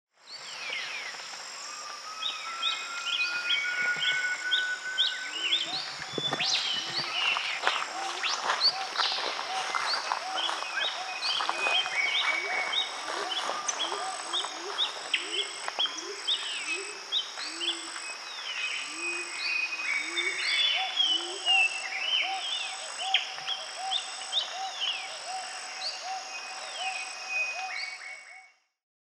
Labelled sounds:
Yellow-legged Flyrobin (Kempiella griseoceps)
- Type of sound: song
- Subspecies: griseoceps
- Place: Agogo Range, Southern Highlands Province, Papua New Guinea
- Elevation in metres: 1355
- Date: 2022-09-17 08:20
- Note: A poor example with many other species in the foreground and the bird was not seen, but it's known to be present at this site and worth uploading as currently there are no other New Guinean recordings here. Listen for the twittery call alternating between 2 pitches and centred on a little above 3kHz, starting just after 2s, 10s and again at 22s